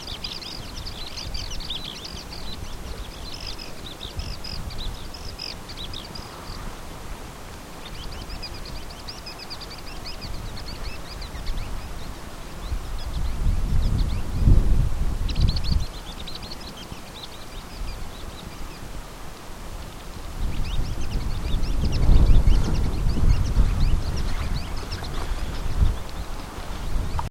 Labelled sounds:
Mountain Swiftlet (Aerodramus hirundinaceus)